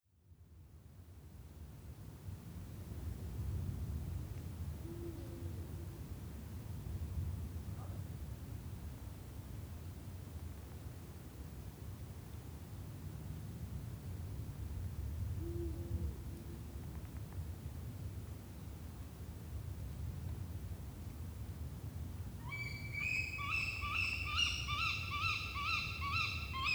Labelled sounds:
Tawny Owl (Strix aluco)
- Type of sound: alarm call
- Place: Naturpark Stromberg-Heuchelberg, Baden-Württemberg, Germany
- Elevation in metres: 420
- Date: 2015-10-24
- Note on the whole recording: Tawny Owl alarming. Reason: singing Eagle Owl, or me, or both of us. A second Tawny Owl joins in. Late dusk in mixed forest. Not exact location due to conservation